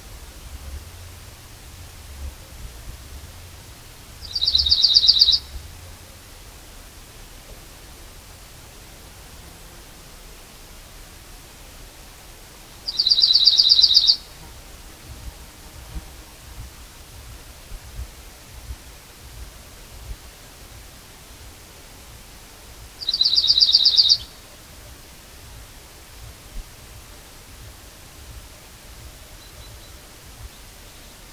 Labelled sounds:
Cirl Bunting (Emberiza cirlus)
- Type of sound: song